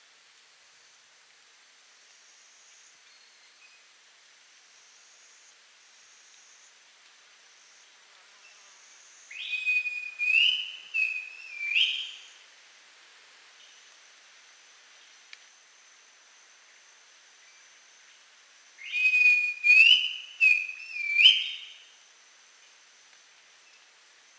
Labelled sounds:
Brown-winged Schiffornis (Schiffornis turdina)
- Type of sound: song